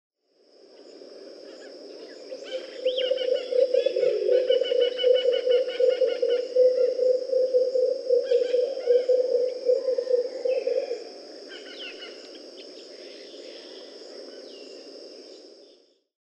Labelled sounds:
Red Collared Dove (Streptopelia tranquebarica)
- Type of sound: song
- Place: Road to Chidya Tapu, South Andaman County, Andaman and Nicobar Islands, India
- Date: 2017-04-21 17:00